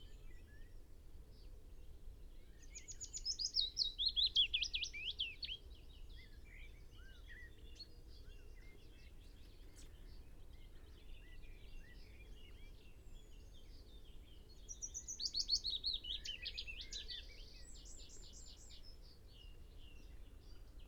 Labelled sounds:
Willow Warbler (Phylloscopus trochilus)
- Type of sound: song
- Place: Ryedale District (near West Lutton), North Yorkshire, England, United Kingdom
- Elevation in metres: 100
- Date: 2017-05-02 07:19